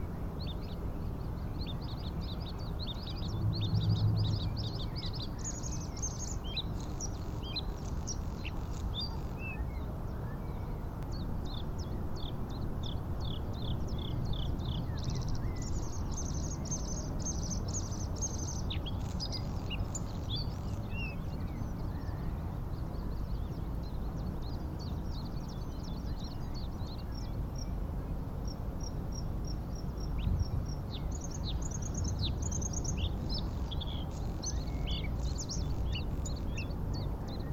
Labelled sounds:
Bluethroat (Luscinia svecica)
- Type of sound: song
- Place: Peine (near Ilsede), Niedersachsen, Germany
- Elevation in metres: 60
- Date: 2021-04-14 07:28
- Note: Variation of song. Audio not modified